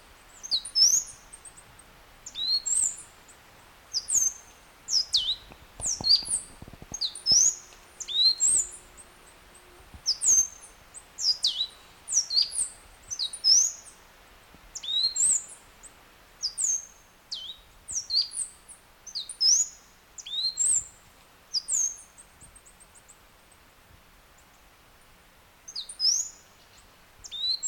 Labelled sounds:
Grey-browed Brushfinch (Arremon assimilis)